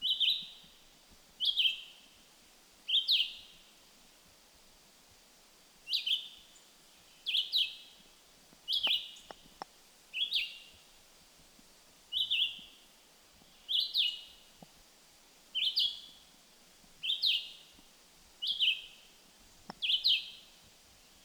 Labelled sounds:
Chivi Vireo (Vireo chivi)
- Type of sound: song